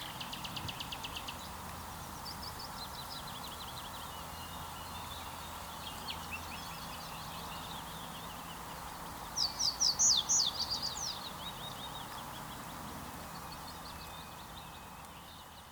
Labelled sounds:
Common Reed Bunting (Emberiza schoeniclus)
- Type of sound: song